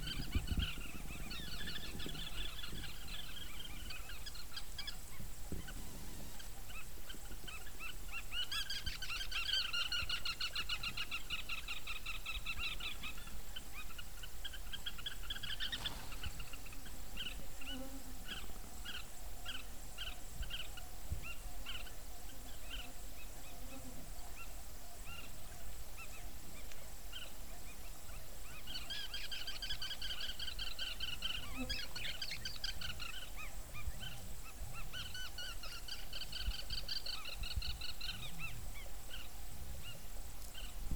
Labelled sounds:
Red-throated Bee-eater (Merops bulocki)
- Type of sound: call
- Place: Larabanga, West Gonja, Northern Region, Ghana
- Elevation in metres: 170
- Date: 2001-01-26 17:00
- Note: No modification. Near the village, but no exact location